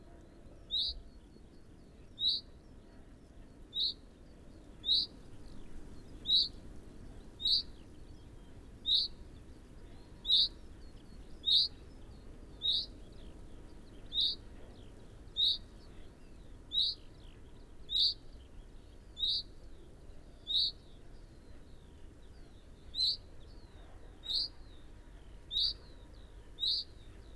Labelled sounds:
Common Chaffinch (Fringilla coelebs)
- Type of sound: call
- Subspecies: coelebs
- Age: adult
- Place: Ryedale District (near West Lutton), North Yorkshire, England, United Kingdom
- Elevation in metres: 90
- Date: 2022-04-22 06:04